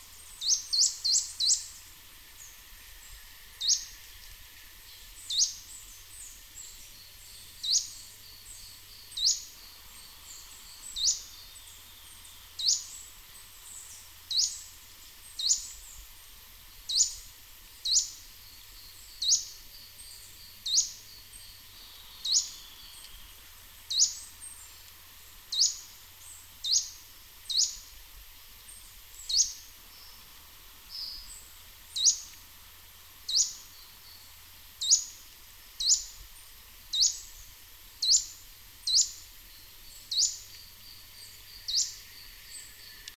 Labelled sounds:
Plain Xenops (Xenops minutus)
- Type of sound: call